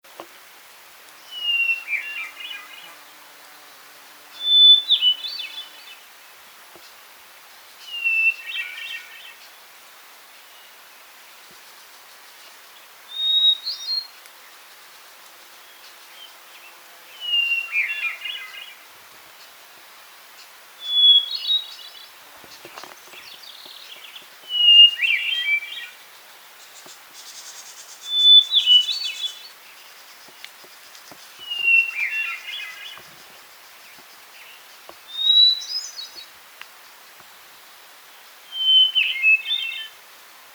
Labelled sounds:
Hermit Thrush (Catharus guttatus)
- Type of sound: song
- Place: Elko County, Nevada, United States
- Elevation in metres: 2200
- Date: 2018-07-09 08:00
- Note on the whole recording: From fir forest, about 30ft away. Some of song phrases almost have a Veery type quality to them